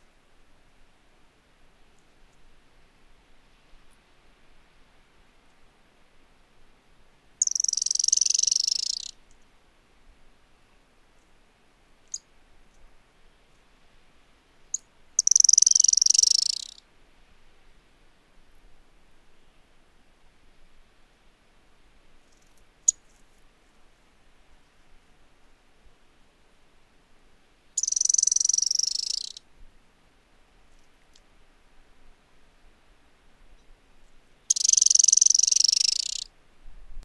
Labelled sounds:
White-browed Tit-Spinetail (Leptasthenura xenothorax)